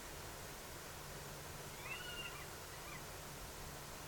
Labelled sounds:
Tawny Owl (Strix aluco)
- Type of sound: nocturnal flight call
- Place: la Ville Allio Plourhan, Côtes-d'Armor, Bretagne, France
- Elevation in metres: 80
- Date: 2020-11-07 02:00
- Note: Hello I have no idea for this cry bird or mammal What do you think thank you